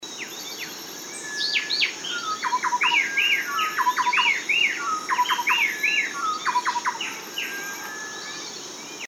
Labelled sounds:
Moustached Wren (Pheugopedius genibarbis)
- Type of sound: song
- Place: Parque Nacional da Amazônia, Brazil
- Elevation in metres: 90
- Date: 2000-09-04 05:27
- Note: Beside Rodovia Transamazônica, 3 km e of Uruá - terra firme forest edge